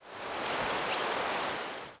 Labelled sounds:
Common Chaffinch (Fringilla coelebs)
- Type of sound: call
- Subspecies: coelebs
- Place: Zouiet El Mgaiez, Haouaria, Nabeul, Tunisia
- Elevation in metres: 10
- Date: 2016-02-28 10:50